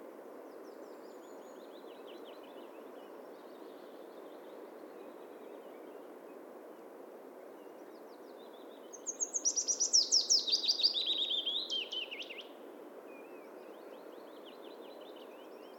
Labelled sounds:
Willow Warbler (Phylloscopus trochilus)
- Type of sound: song